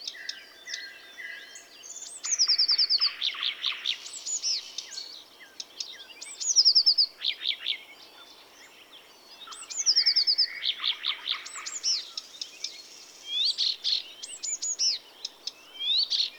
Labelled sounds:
Blyth's Reed Warbler (Acrocephalus dumetorum)